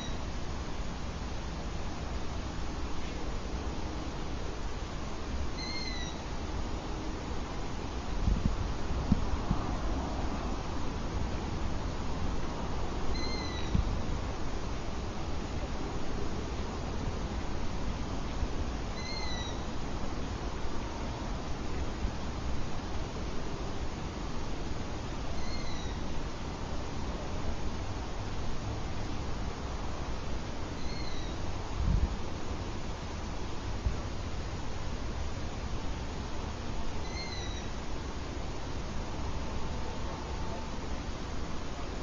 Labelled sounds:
Long-eared Owl (Asio otus)
- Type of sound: begging call